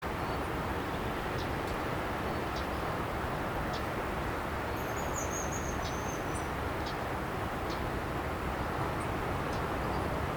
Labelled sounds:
Antillean Palm Swift (Tachornis phoenicobia)
- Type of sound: flight call
- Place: Puerto Plata, Dominican Republic
- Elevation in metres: 60
- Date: 2015-01-25 10:00